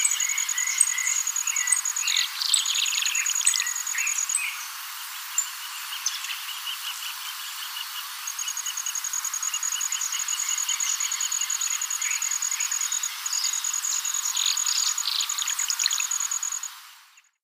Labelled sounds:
White-rumped Swallow (Tachycineta leucorrhoa)
- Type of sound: song
- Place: Reserva Ecológica de Guapi Açu (REGUA), RJ, Brazil
- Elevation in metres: 30
- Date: 2015-10-23 11:00